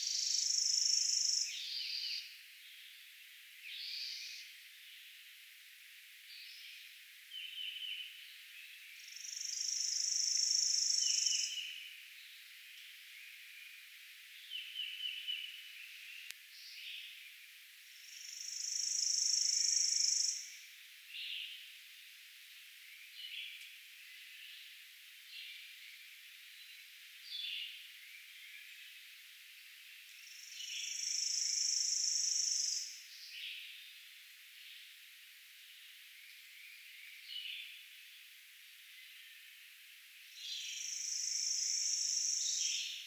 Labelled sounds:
Worm-eating Warbler (Helmitheros vermivorum)
- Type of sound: song